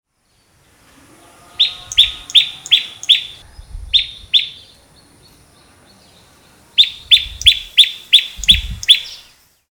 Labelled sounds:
Common Tailorbird (Orthotomus sutorius)
- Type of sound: call
- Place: Jessore Sadar Upazila, Jessore, Khulna Division, Bangladesh
- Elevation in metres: 1
- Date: 2015-07-26 07:00